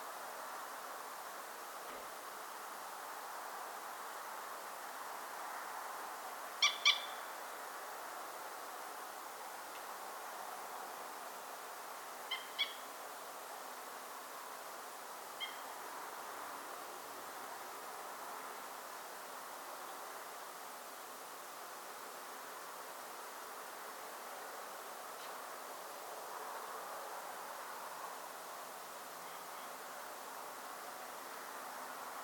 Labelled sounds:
Eurasian Coot (Fulica atra)
- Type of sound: nocturnal flight call